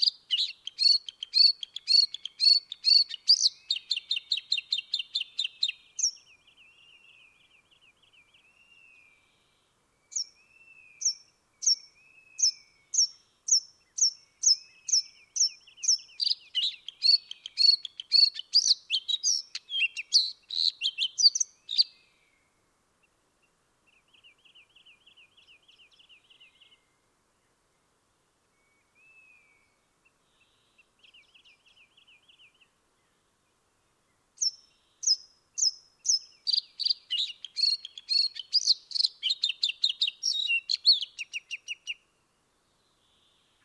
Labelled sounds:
Bluethroat (Luscinia svecica)
- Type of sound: song